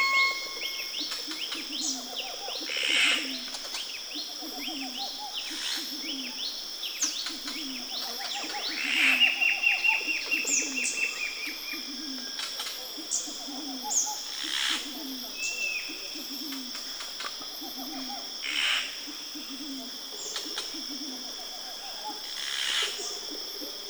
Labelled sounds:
Hooded Pitohui (Pitohui dichrous)
- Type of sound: call